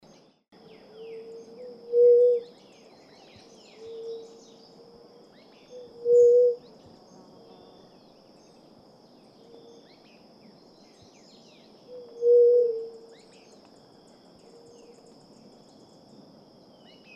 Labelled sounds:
White-tipped Dove (Leptotila verreauxi)
- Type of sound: song
- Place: Nirgua area, San Felipe, Venezuela
- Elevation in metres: 950
- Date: 2007-08-16